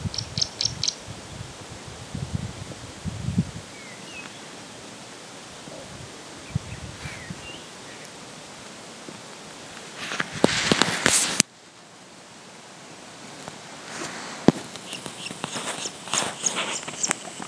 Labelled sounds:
Drakensberg Prinia (Prinia hypoxantha)
- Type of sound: call